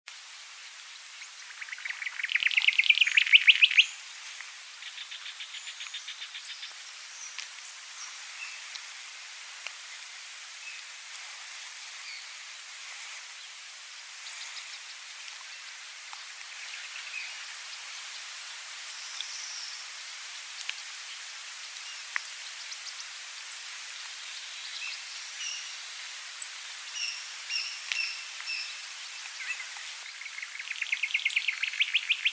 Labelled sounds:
Tit-like Dacnis (Xenodacnis parina)
- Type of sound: song
- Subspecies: parina
- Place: Above Chilifruta, Junin dept., Peru
- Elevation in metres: 3700
- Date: 2008-06-16 09:30
- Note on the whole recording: One natural song from male in treeline shrub woodland by jalca